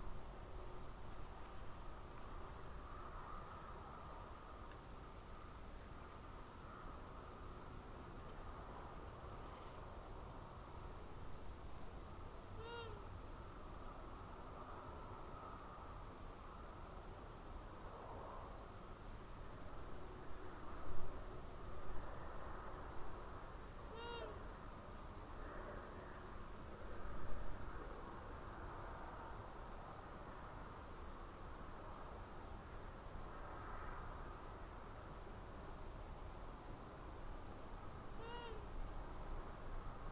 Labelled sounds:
Long-eared Owl (Asio otus)
- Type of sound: song